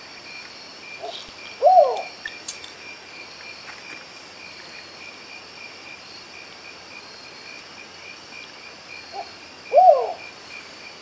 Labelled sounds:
Black-banded Owl (Strix huhula)
- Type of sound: song
- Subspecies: huhula
- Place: Rio Quente, Goiás, Brazil
- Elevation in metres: 700
- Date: 2019-05-24 21:01